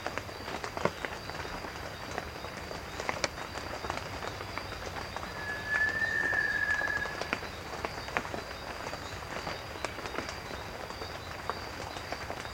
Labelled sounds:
Little Tinamou (Crypturellus soui)
- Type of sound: song